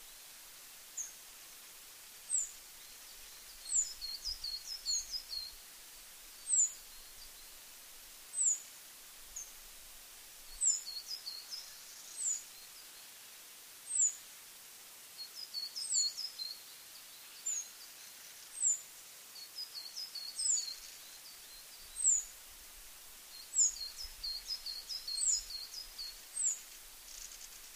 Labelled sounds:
Coal Tit (Periparus ater)